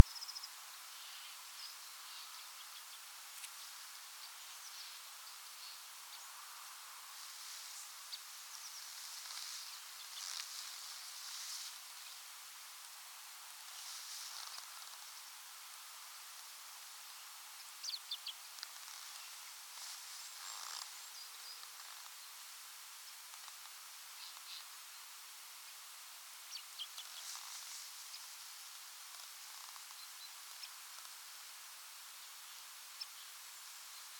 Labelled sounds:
Tawny Pipit (Anthus campestris)
- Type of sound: flight call
- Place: Maarn, Utrechtse Heuvelrug, Utrecht, Netherlands
- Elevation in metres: 30
- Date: 2018-08-29 10:00